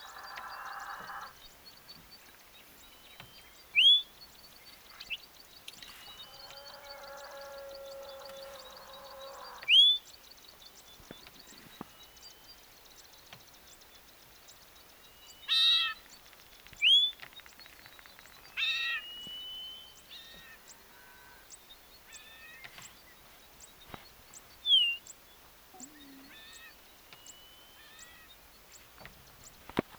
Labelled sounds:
Cape Longclaw (Macronyx capensis)
- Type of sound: call